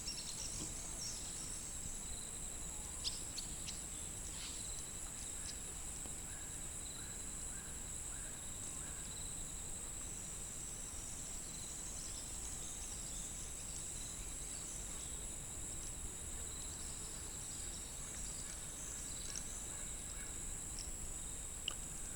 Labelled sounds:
White-rumped Swiftlet (Aerodramus spodiopygius)
- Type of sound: flight call